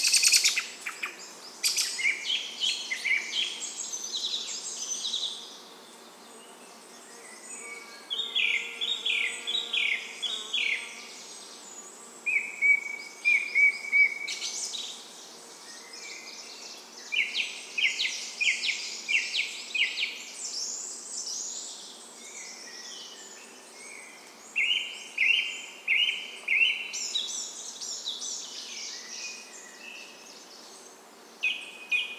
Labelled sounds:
Song Thrush (Turdus philomelos)
- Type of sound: song